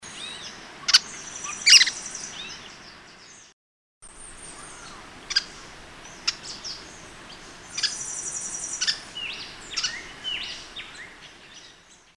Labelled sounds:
Oustalet's Tyrannulet (Phylloscartes oustaleti)
- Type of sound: call, song
- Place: Parque Estadual Intervales. Barra Grande, Brazil
- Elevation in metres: 800
- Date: 2003-10-09 08:53
- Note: Secondary montane forest. Pair